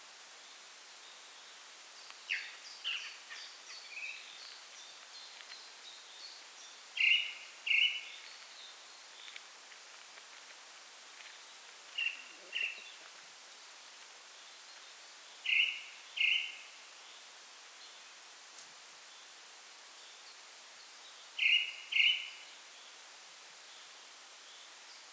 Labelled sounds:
Ring Ouzel (Turdus torquatus)
- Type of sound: call